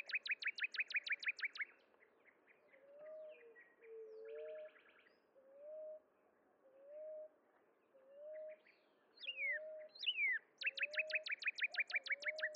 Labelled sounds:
Common Ground Dove (Columbina passerina)
- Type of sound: song